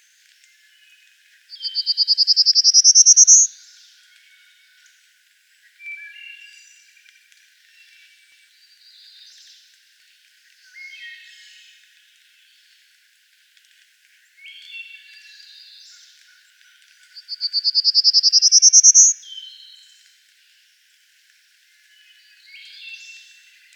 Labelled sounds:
Prairie Warbler (Setophaga discolor)
- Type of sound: song
- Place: Kettle Moraine State Park, South Unit, Waukesha Co., Wisconsin, United States
- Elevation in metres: 270
- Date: 2010-06-09 06:00